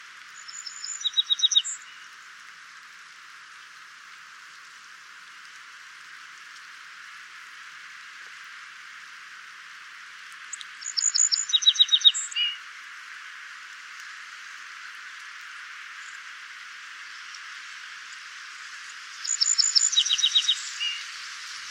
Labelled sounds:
Little Bunting (Emberiza pusilla)
- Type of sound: song
- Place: Vaggatem, Pasvik, Norway
- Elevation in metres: 80
- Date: 2012-06-28 08:30